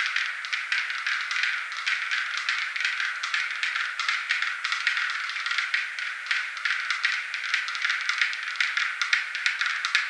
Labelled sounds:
Black-billed Capercaillie (Tetrao urogalloides)